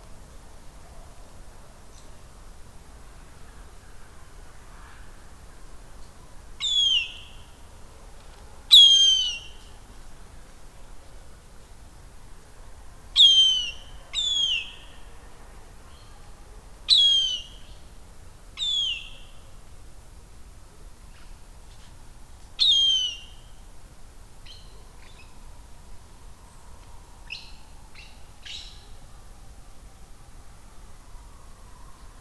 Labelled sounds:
White-browed Hawk (Leucopternis kuhli)
- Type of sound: call